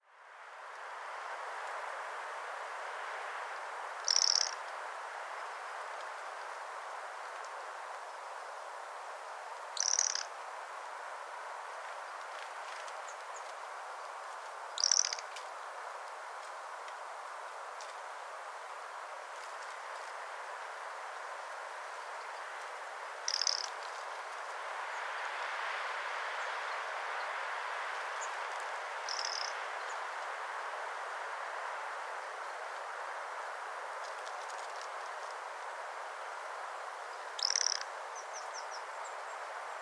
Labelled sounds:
Mistle Thrush (Turdus viscivorus)
- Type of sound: alarm call, call, flight call
- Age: adult
- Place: Angarnsjöängen, Vallentuna Municipality, Stockholms län, Sweden
- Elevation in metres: 15
- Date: 2021-03-05 11:00
- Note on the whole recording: Single bird calling from Rowan Tree, had been foraging on arable land